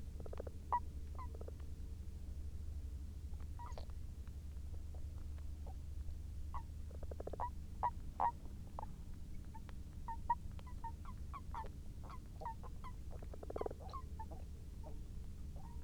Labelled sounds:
Common Toad (Bufo bufo)
- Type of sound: advertisement call